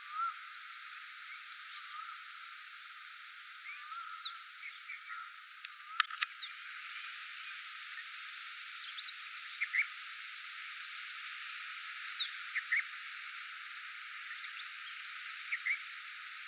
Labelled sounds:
Indian Robin (Copsychus fulicatus)
- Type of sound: call
- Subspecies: fulicatus
- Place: Kalapet, Villupuram, Tamil Nadu, India
- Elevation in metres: 30
- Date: 2014-05-03 16:30